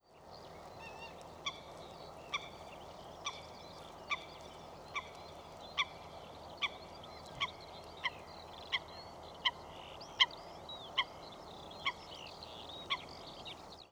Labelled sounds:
Eurasian Coot (Fulica atra)
- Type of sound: call
- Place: Stöcke, Umeå, Västerbottens län, Sweden
- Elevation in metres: 40
- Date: 2019-05-09 10:30